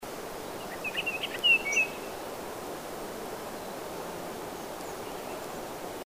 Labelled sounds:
Taiwan Bullfinch (Pyrrhula owstoni)
- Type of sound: song
- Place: Alishan Township, Chiayi County, Taiwan Province, Taiwan
- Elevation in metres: 2800
- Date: 2015-06-15 08:32